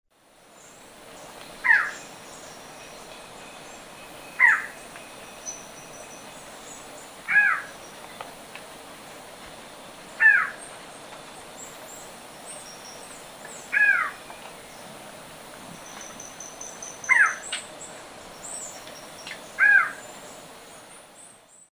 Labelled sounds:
Uniform Antshrike (Thamnophilus unicolor)
- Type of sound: call
- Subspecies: unicolor
- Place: Esmeraldas: San Vicente Alto, Cordillera de Lachas, Cotacachi-Cayapas Ecological Reserve, Ecuador
- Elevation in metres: 1750